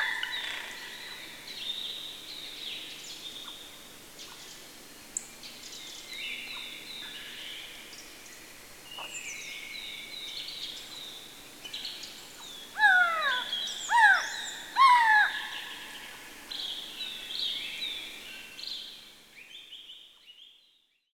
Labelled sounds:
Eurasian Jay (Garrulus glandarius)
- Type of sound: song